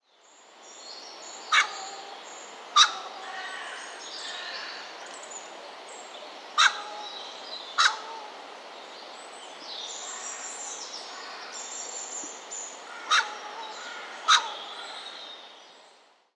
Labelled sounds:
Carrion Crow (Corvus corone)
- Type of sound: call
- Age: adult
- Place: Sisalde, Ames, A Coruña, Galicia, Spain
- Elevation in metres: 30
- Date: 2024-01-01 11:00
- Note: SNR 42 dB (ISO/ITU). Calling from a pine top